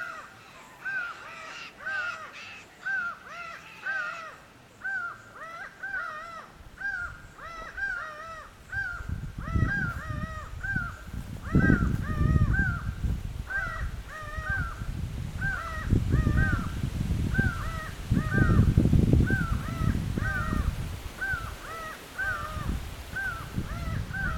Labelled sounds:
Laughing Falcon (Herpetotheres cachinnans)